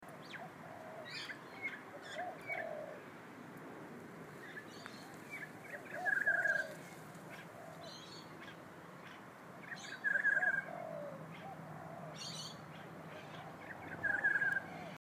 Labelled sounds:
Olive-backed Oriole (Oriolus sagittatus)
- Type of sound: song
- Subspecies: sagittatus
- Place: Eleebana, Lake Macquarie City Council, New South Wales, Australia
- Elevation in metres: 20
- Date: 2017-08-25 08:00
- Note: A bird calling (including what sounds like mimicry of an Australian Magpie) in a tree